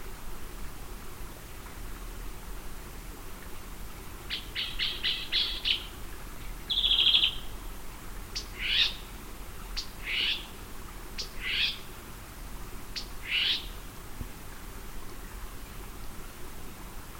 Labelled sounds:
Marsh Warbler (Acrocephalus palustris)
- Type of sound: song